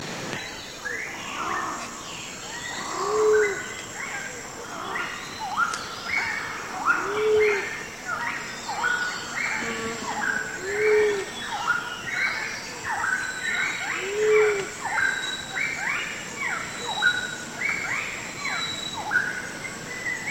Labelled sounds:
Wallace's Fruit Dove (Ptilinopus wallacii)
- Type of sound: song
- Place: Kai Besar, Indonesia
- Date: 1998-03-24
- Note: Previously published on AVoCet as AV5563. Certainty: slightly less than 100%. ID determined by: mournful whistle, bird not seen calling. GPS: Estimate from Google Earth. Habitat: old secondary forest